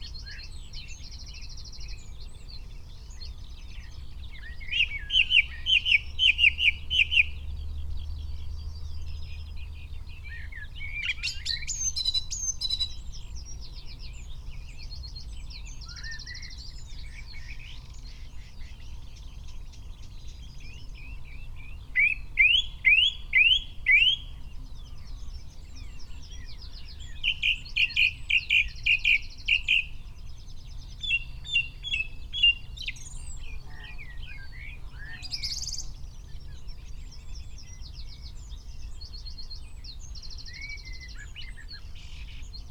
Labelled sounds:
Song Thrush (Turdus philomelos)
- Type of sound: song